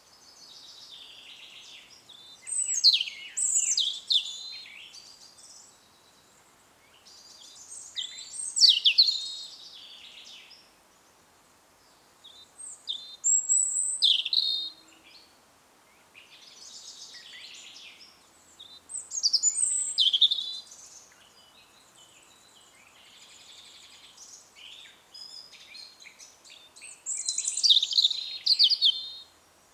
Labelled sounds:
European Robin (Erithacus rubecula)
- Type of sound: song